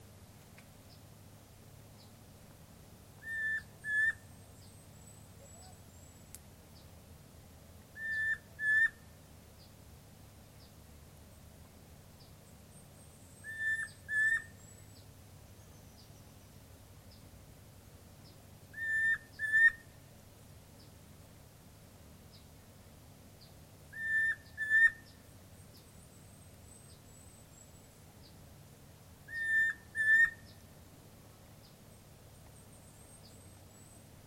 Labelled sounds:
Rufous-faced Antpitta (Grallaria erythrotis)
- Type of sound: song
- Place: Chuspipata, La Paz, Bolivia
- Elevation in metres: 3002
- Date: 2011-09-08 08:31
- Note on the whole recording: After playback. Distance to mic. 4m, seen singing 0.5m above ground. Song phrases two notes